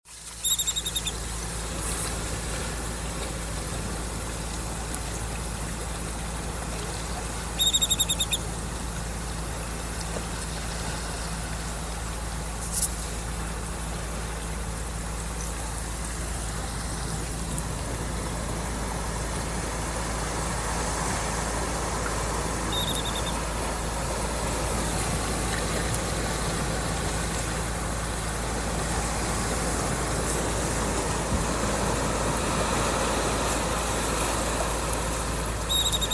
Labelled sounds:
Eurasian Whimbrel (Numenius phaeopus)
- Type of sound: begging call
- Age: juvenile
- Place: Praia do Forte do Cão, Caminha, Viana do Castelo, Portugal
- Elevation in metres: 0
- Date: 2021-08-28 17:55